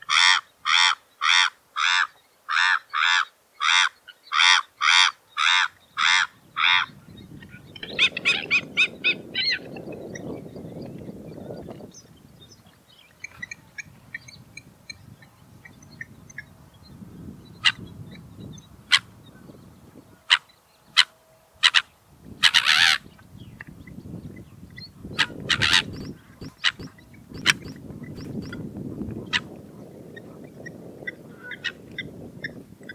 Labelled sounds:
Grey-headed Gull (Chroicocephalus cirrocephalus)